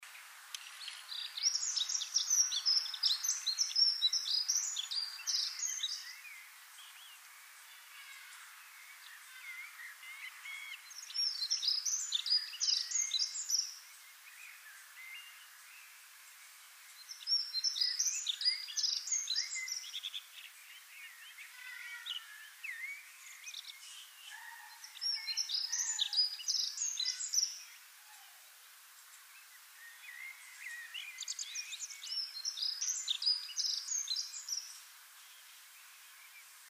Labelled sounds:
Dunnock (Prunella modularis)
- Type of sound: song
- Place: Castricum, Castricum, Noord-Holland, Netherlands
- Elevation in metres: 0
- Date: 2018-05-04 20:26